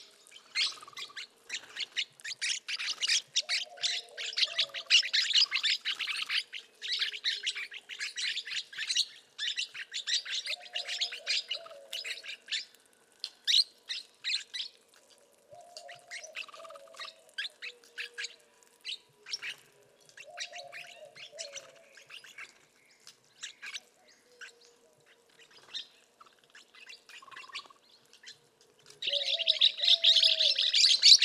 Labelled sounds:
Mexican Parrotlet (Forpus cyanopygius)
- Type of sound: call